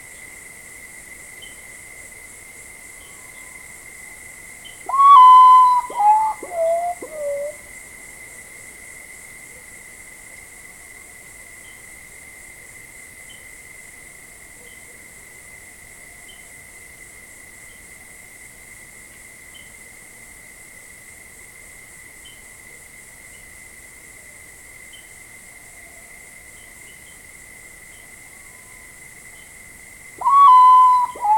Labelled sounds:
Common Potoo (Nyctibius griseus)